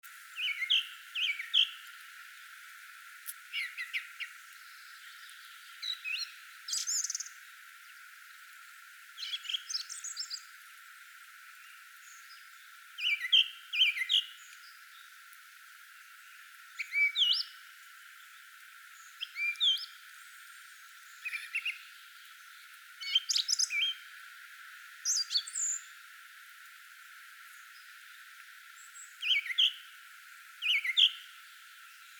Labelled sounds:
Song Thrush (Turdus philomelos)
- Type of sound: song
- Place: Cheboksary, gorod Cheboksary, Республика Чувашская - Чувашия, Russian Federation
- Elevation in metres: 190
- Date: 2014-04-14 08:30